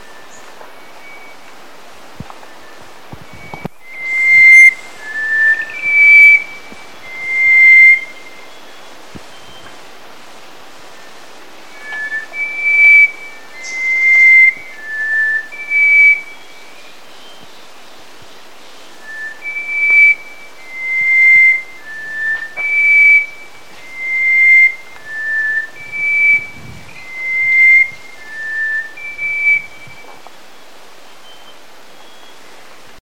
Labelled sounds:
Chestnut-breasted Wren (Cyphorhinus thoracicus)
- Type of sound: song